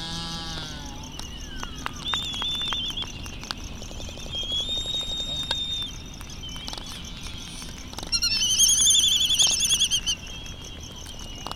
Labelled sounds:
Laysan Albatross (Phoebastria immutabilis)